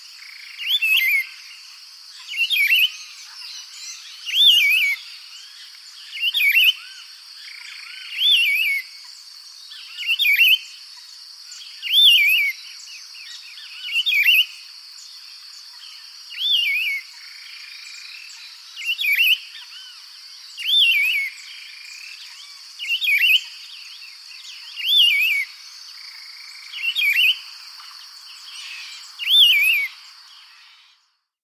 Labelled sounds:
Buff-throated Saltator (Saltator maximus)
- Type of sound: song